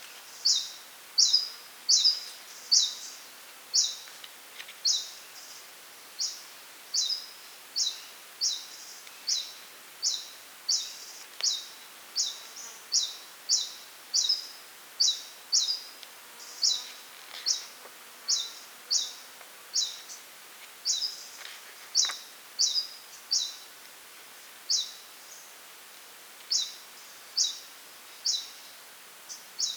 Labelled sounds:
Hume's Leaf Warbler (Phylloscopus humei)
- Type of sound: call